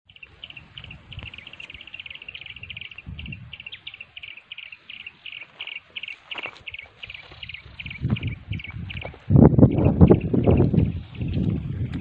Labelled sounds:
Yellow-breasted Apalis (Apalis flavida)
- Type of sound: call
- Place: Rombo near Lemong'o Kajiado County, Kenya
- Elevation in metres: 1200
- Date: 2020-08-10
- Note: birds responding to each other